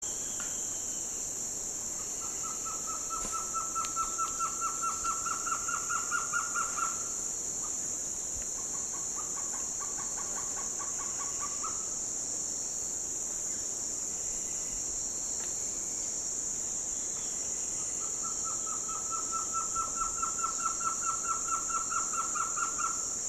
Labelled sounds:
Blue-crowned Trogon (Trogon curucui)
- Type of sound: song
- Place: Ingi-Ande entrance trail, Orito, Putumayo, Colombia
- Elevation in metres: 1000
- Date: 2016-07-24 09:00
- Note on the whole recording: Bird singing fairly high (about 5-8 m) in tree in foothill forest. Responded to playback of its own song by increasing its rate of singing a bit, but never moved from its perch